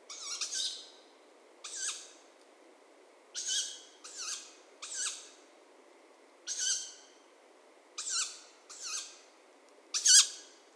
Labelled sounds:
Tawny Owl (Strix aluco)
- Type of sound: begging call